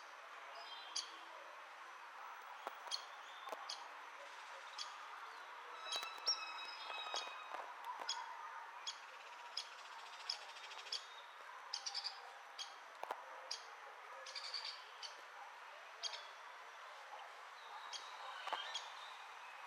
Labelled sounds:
Ladder-backed Woodpecker (Dryobates scalaris)
- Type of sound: call